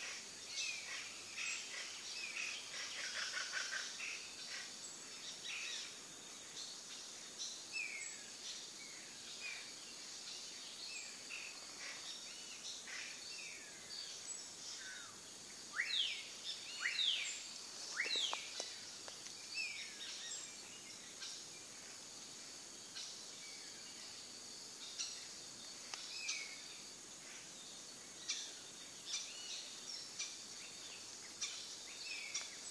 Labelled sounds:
Crane Hawk (Geranospiza caerulescens)
- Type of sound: call